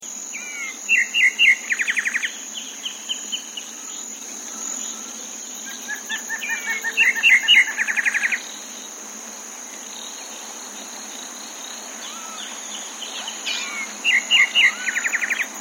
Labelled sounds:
Blue-grey Saltator (Saltator coerulescens)
- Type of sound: song
- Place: Near Trinidad, along the road to Santa Cruz, Beni, Bolivia
- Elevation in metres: 125
- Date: 1997-02-18 17:30